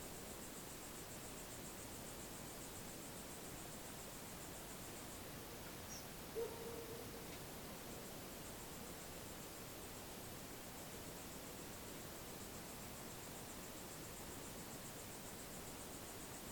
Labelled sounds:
European Pied Flycatcher (Ficedula hypoleuca)
- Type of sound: nocturnal flight call
- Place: Põlde (near Kaasiku), Saue Parish, Harju maakond, Estonia
- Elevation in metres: 40
- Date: 2020-09-01 01:00